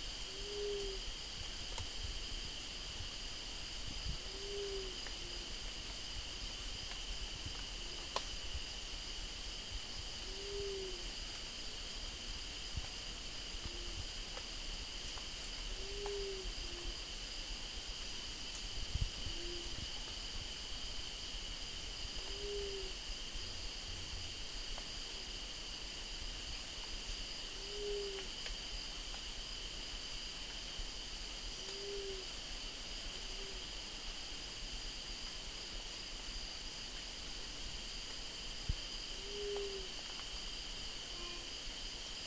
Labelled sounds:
White-throated Quail-Dove (Zentrygon frenata)